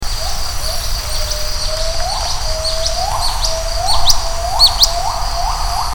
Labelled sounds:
Violet Cuckoo (Chrysococcyx xanthorhynchus)
- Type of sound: flight call
- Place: Mului, Gunung Lumut Protection Forest, East Kalimantan, Borneo, Indonesia
- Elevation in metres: 350
- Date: 2005-04-08
- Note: Early morning. Male flying over the forest